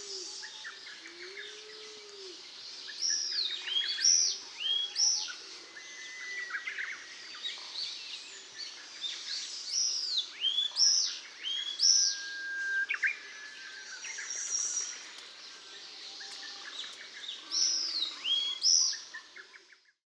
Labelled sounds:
Owston's Tit (Sittiparus owstoni)
- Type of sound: song